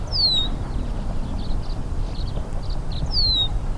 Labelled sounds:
Red-winged Blackbird (Agelaius phoeniceus)
- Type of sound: call
- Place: Michigan, Port Huron SGA, United States
- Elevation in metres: 250
- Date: 2008-06-19